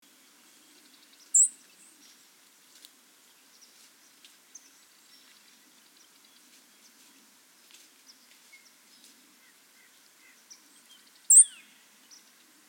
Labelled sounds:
Red Fox Sparrow (Passerella iliaca)
- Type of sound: call
- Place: Miesville Ravine Park Reserve, Goodhue County, Minnesota, United States
- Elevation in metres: 220
- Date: 2014-04-18 09:11